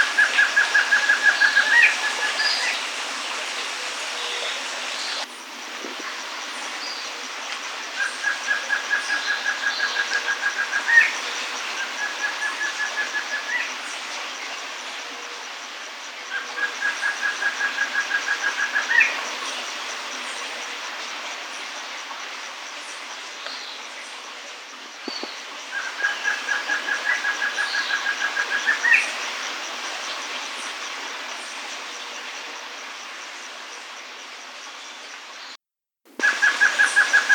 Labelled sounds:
Black-crowned Antshrike (Thamnophilus atrinucha)
- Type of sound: song